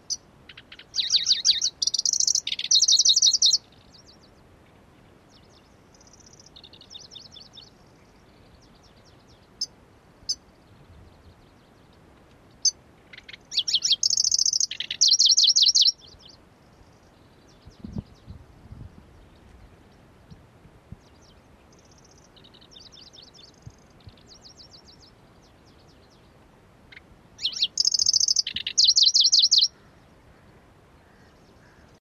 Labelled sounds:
Pallas's Grasshopper Warbler (Helopsaltes certhiola)
- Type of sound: song